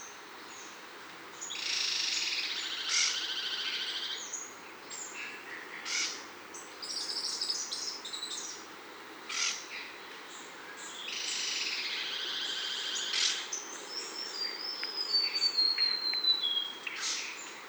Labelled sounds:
Rufous-breasted Leaftosser (Sclerurus scansor)